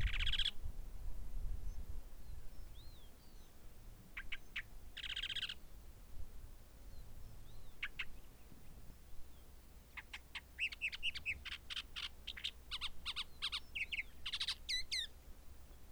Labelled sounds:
Brown-backed Mockingbird (Mimus dorsalis)
- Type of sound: song